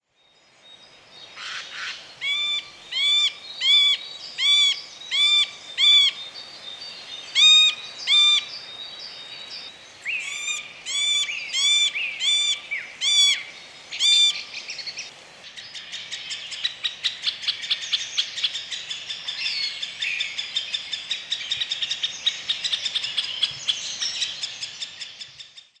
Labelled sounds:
Middle Spotted Woodpecker (Dendrocoptes medius)
- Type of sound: call, song
- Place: Marigny-le-Cahouët, Côte-d'Or, Bourgogne-Franche-Comté, France
- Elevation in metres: 380
- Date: 2021-02-21 09:30